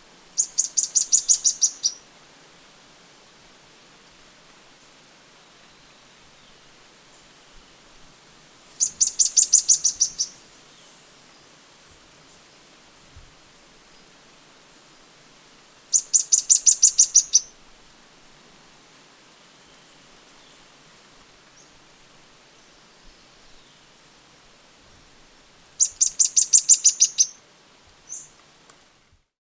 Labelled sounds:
Streaked Xenops (Xenops rutilans)
- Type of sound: song